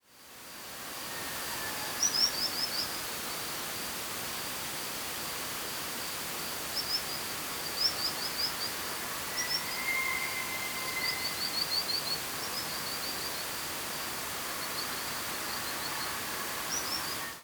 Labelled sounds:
Common Sandpiper (Actitis hypoleucos)
- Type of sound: flight call, nocturnal flight call
- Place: Urbanização Mato Santo Espírito, Tavira, Faro, Portugal
- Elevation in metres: 30
- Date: 2020-09-20 04:16